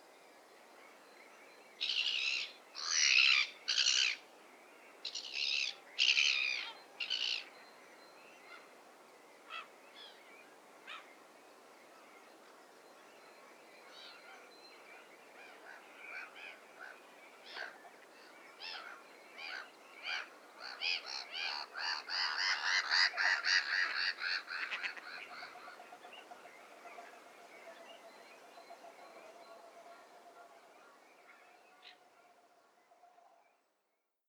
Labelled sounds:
Black-headed Gull (Chroicocephalus ridibundus)